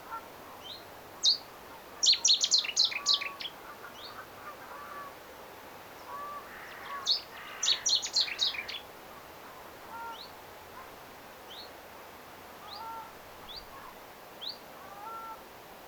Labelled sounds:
Cetti's Warbler (Cettia cetti)